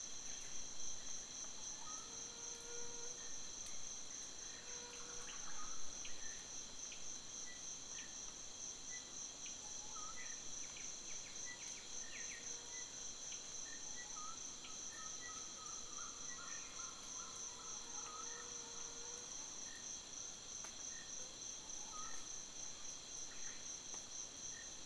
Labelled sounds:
White-spotted Wattle-eye (Platysteira tonsa)
- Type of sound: duet, song
- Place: Nki National Park near Ikwa bai, Cameroon
- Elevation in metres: 600
- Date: 2024-03-21 09:00